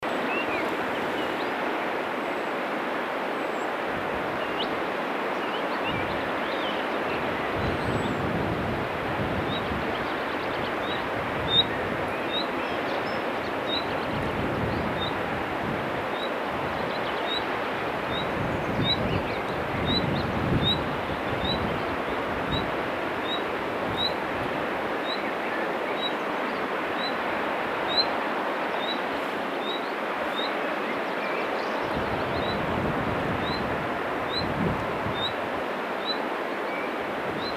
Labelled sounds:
Common Nightingale (Luscinia megarhynchos)
- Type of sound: call
- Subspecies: megarhynchos
- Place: Wassenaarse Slag, Wassenaar, Zuid-Holland, Netherlands
- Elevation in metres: 5
- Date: 2010-04-12 20:27